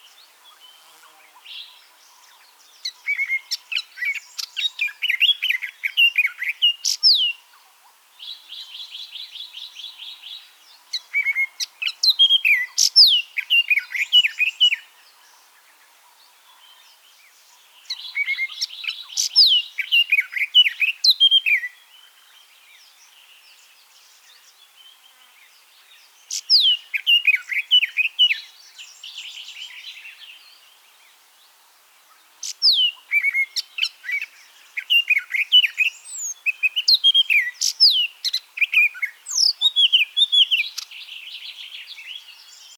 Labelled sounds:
White-throated Robin-Chat (Cossypha humeralis)
- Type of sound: song